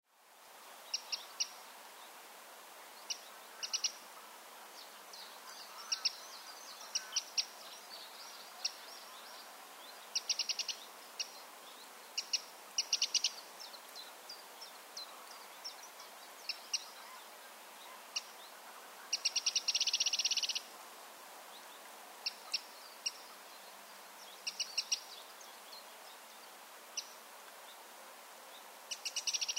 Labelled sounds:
Eurasian Wren (Troglodytes troglodytes)
- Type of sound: call
- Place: p12, Meijendel, Wassenaar, ZH, Netherlands
- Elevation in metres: 4
- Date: 2012-04-11 07:40
- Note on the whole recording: Same bird and take as XC98651. [52.128, 4.320]